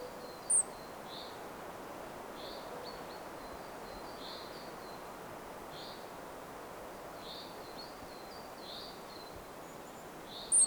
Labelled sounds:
Common Firecrest (Regulus ignicapilla)
- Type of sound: begging call